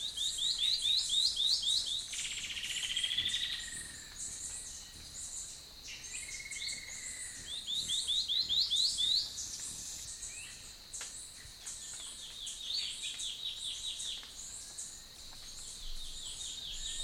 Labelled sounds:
Buff-rumped Warbler (Myiothlypis fulvicauda)
- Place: PNN Chiribiquete, mesay Alto, Colombia
- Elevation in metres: 350
- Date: 2000-01-01